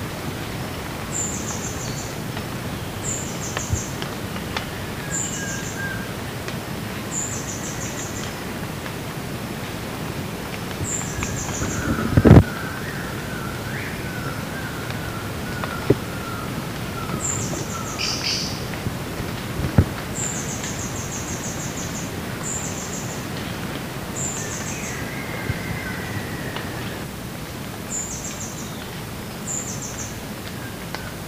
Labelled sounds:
White-chinned Sapphire (Chlorestes cyanus)
- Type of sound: song